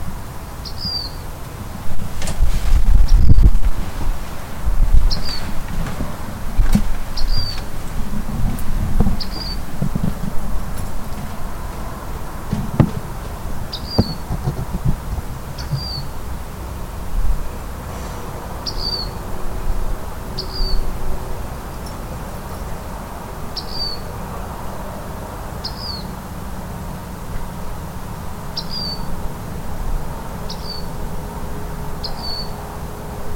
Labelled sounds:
Rock Wren (Salpinctes obsoletus)
- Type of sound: call